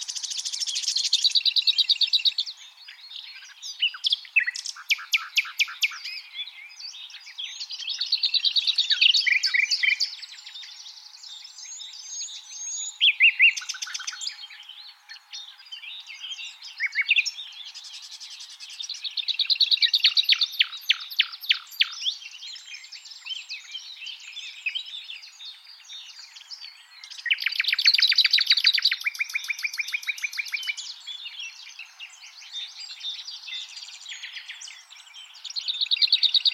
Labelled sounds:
Lesser Whitethroat (Curruca curruca)
- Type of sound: song